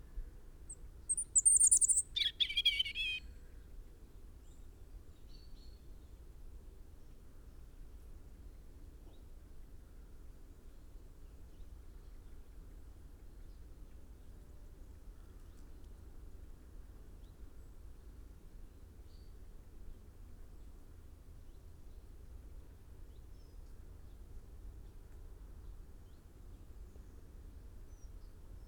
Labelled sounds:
European Robin (Erithacus rubecula)
- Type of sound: song
- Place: Ryedale District (near Helperthorpe), North Yorkshire, England, United Kingdom
- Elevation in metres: 80
- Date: 2016-09-23 07:48